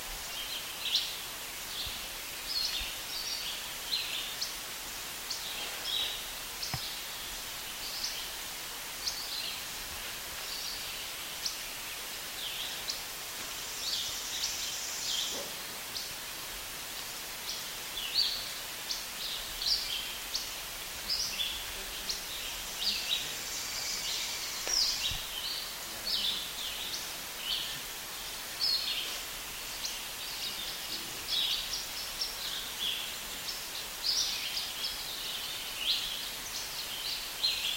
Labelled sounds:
Least Flycatcher (Empidonax minimus)
- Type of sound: call
- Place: Curtis S. Read Scout Reservation, Brant Lake, New York, United States
- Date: 2015-05-17 07:00